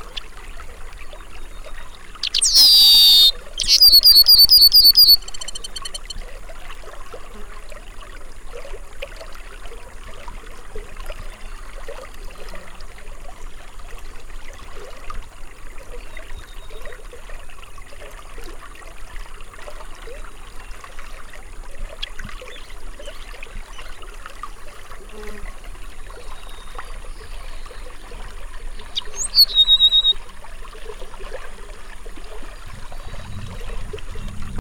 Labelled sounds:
Yellow-hooded Blackbird (Chrysomus icterocephalus)